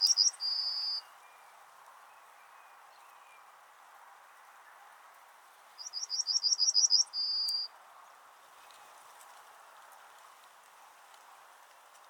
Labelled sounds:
Yellowhammer (Emberiza citrinella)